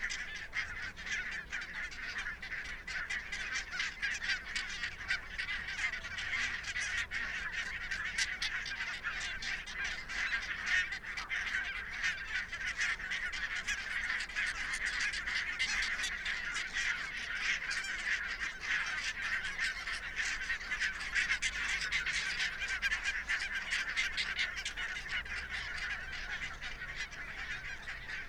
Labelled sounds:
Barnacle Goose (Branta leucopsis)